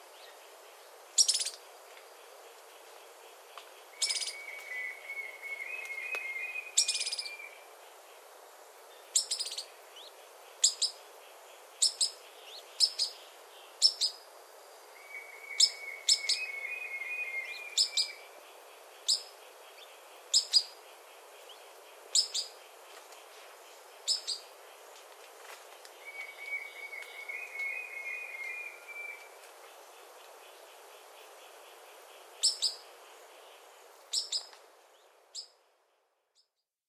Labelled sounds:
Scaled Antbird (Drymophila squamata)
- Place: Parque do Zizo, Sao Paulo State, Brazil
- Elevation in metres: 700
- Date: 2016-09-08 08:30
- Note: probably the male of a pair